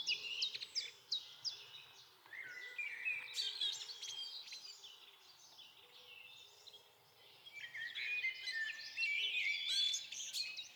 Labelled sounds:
Common Blackbird (Turdus merula)
- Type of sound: song